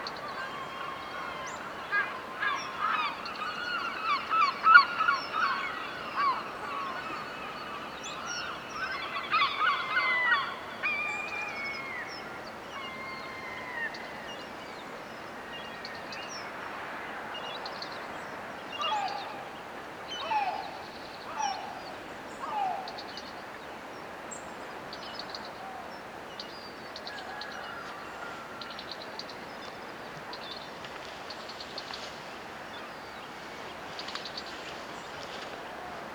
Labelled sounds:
European Herring Gull (Larus argentatus)
- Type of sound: nocturnal flight call